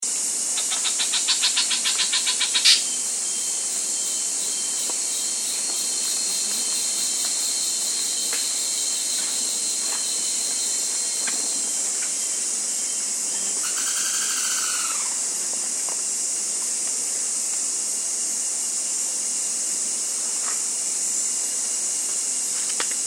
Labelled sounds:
Sooty Ant Tanager (Habia gutturalis)
- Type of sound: call
- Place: RNA El Paujil, Serrania de las Quinchas, Santander, Colombia
- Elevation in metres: 200
- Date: 2007-02-03 10:29